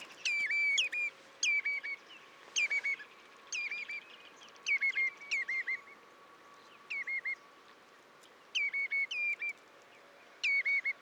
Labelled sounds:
Common Redshank (Tringa totanus)
- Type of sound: flight call
- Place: Île-de-Sein, Finistère, Bretagne, France
- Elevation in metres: 0
- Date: 2020-09-11 08:00